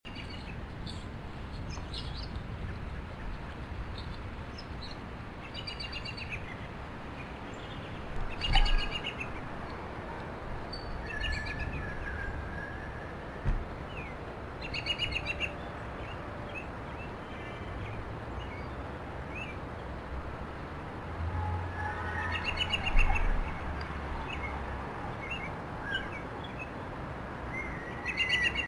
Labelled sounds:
American Robin (Turdus migratorius)
- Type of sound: call
- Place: Central Park, New York city, USA, United States
- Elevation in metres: 20
- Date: 2019-10-23 13:45
- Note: I was filming American Robins when I took this recording. I think it is one of the robins calling but I can't be sure. Hermit Thrushes were also present